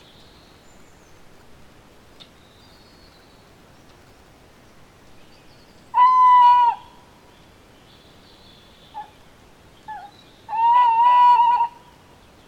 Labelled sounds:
Tawny Owl (Strix aluco)
- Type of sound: song